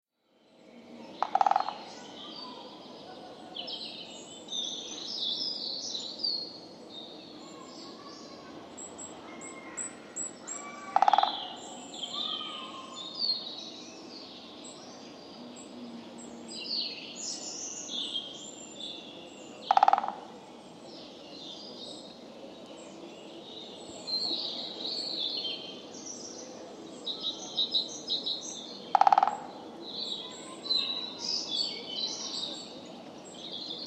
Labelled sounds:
Great Spotted Woodpecker (Dendrocopos major)
- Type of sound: drumming
- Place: Touza das Aceñas, O Carreirón, Arousa, Pontevedra, Galicia, Spain
- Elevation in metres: 0
- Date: 2022-04-30 12:00